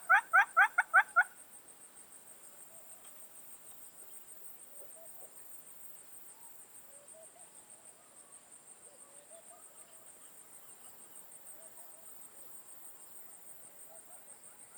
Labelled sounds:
Western Red-billed Hornbill (Tockus kempi)
- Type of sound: song